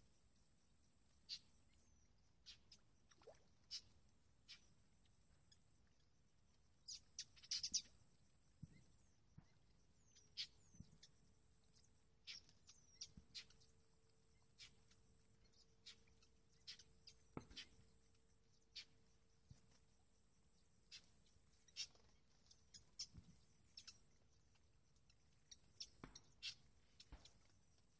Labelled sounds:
Black-headed Weaver (Ploceus melanocephalus)